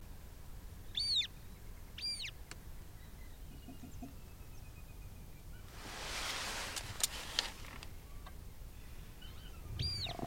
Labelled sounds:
Northern Harrier (Circus hudsonius)
- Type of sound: call
- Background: Sora (Porzana carolina)
- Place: San Jacinto Wildlife Area, Riverside County, California, United States
- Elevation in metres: 440
- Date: 2015-11-28 16:13
- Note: Recorded while the harrier was perched on the ground about 30 meters from us. The rustling of a coat from the person sitting next to me is also audible shortly before the third vocalization by the bird. Equipment: Olympus LS-10S and a Sennheiser MKE-400 microphone. Modifications to the file: cropped